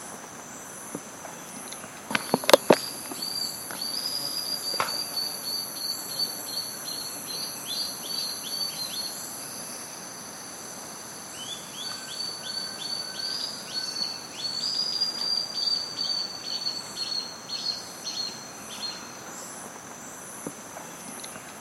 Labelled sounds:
Pied Puffbird (Notharchus tectus)
- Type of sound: song
- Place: Limbo Hunt Club Plot, Pipeline Road (Camino del Oleoducto); Colon Province, Republic of Panama, Panama
- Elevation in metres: 140
- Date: 2012-08-28 14:30